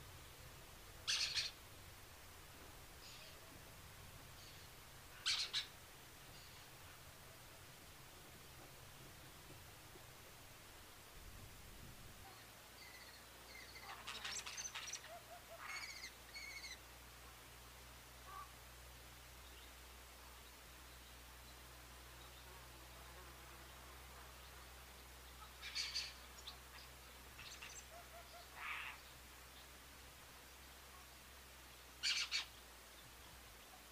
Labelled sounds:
Lesser Kestrel (Falco naumanni)